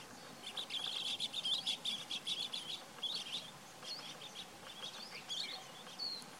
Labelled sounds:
Yemen Serin (Crithagra menachensis)
- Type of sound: flight call
- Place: Tanomah, Tanomah, Aseer Province, Saudi Arabia
- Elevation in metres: 2300
- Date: 2020-07-09 17:00